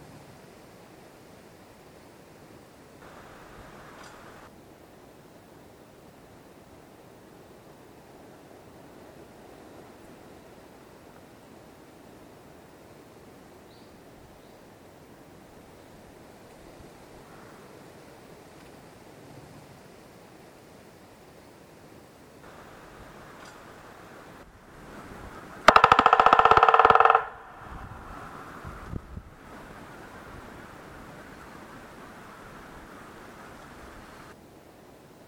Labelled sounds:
White-backed Woodpecker (Dendrocopos leucotos)
- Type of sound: drumming